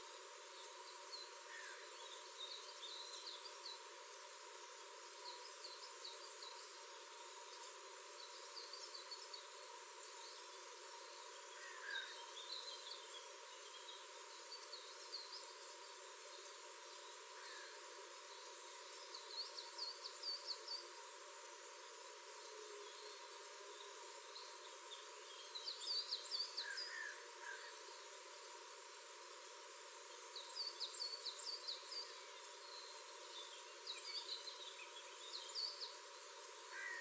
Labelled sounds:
Eurasian Blackcap (Sylvia atricapilla)
- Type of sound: song